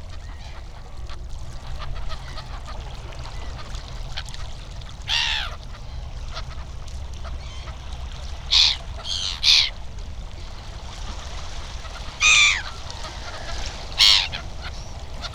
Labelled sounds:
Black-headed Gull (Chroicocephalus ridibundus)
- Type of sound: Different vocalizations
- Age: adult, juvenile
- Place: Praia de Xastelas, Arousa, Galicia, Spain
- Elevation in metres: 0
- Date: 2022-12-04 17:00
- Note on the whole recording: A group about twenty Black-headed gulls uttering soft short calls and other vocalizations